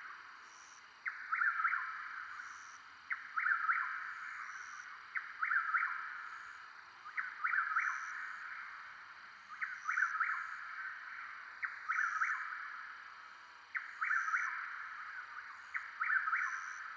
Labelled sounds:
Chuck-will's-widow (Antrostomus carolinensis)
- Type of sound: song